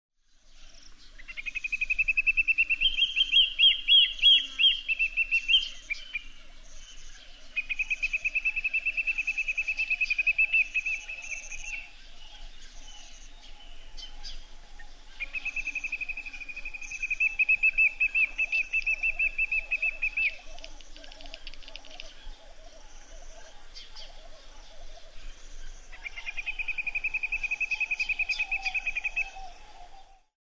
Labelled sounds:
Forbes's Plover (Charadrius forbesi)
- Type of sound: call
- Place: Mole National Park, Ghana
- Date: 2022-03-17 17:30